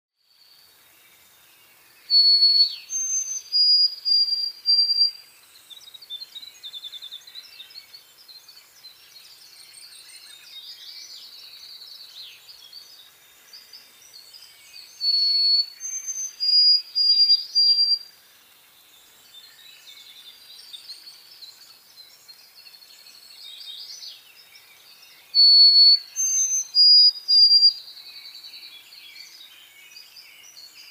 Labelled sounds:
White-throated Sparrow (Zonotrichia albicollis)
- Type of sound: song
- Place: Mt Mansfield, Vermont, United States
- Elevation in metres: 1000
- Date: 2012-05-31 04:57
- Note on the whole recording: at dawn: I walked the mountain toll road in the dark to arrive at the top very early, before the toll road opened